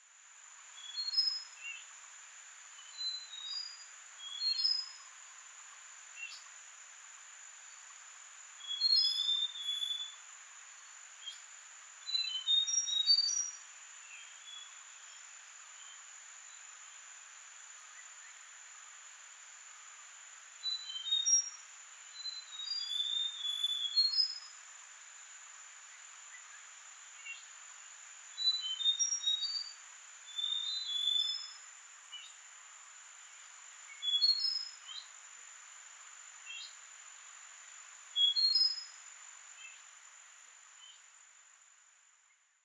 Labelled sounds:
Yellow-bellied Warbler (Abroscopus superciliaris)
- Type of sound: song
- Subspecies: superciliaris
- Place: Nam Kat Yorla Pa (waterfall road), Oudomxay Province, Laos
- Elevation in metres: 800
- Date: 2020-06-14 07:45
- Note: Probably same bird as XC573330